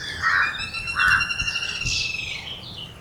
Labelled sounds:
Black-rumped Flameback (Dinopium benghalense)
- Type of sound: call
- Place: IIT Madras, Chennai, Tamil Nadu, India
- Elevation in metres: 10
- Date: 2019-01-25 08:27